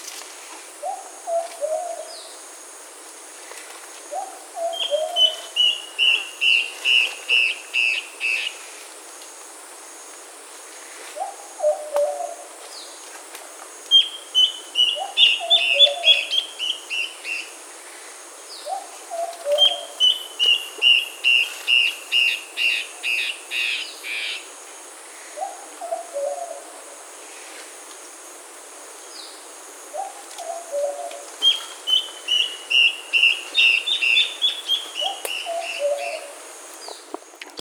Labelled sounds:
Yellow-browed Antbird (Hypocnemis hypoxantha)